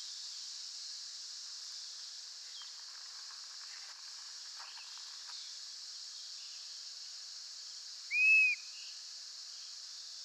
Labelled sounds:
Dusky-capped Flycatcher (Myiarchus tuberculifer)
- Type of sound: call